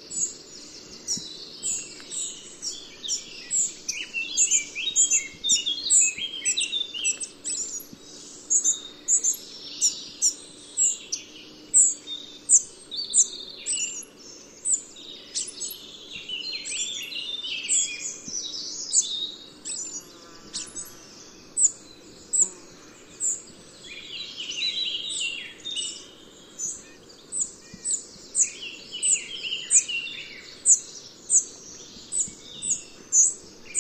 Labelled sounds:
Spotted Flycatcher (Muscicapa striata)
- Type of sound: song